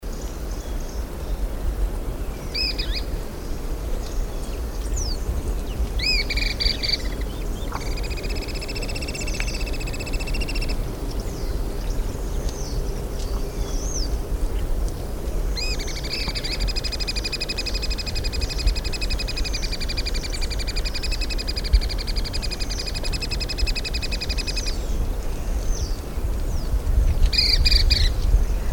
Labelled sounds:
Cliff Flycatcher (Hirundinea ferruginea)
- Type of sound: call
- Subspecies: sclateri
- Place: Napo: km 11.6 Narupa-Loreto road, Ecuador
- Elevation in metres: 1350
- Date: 2003-11-18 06:10
- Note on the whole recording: 3 birds. Steep cliff-face along road in humid forest